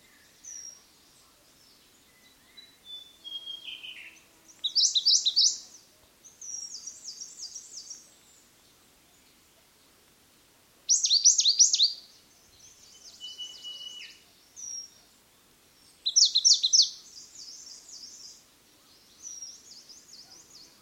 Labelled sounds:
Green-crowned Warbler (Phylloscopus burkii)
- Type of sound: song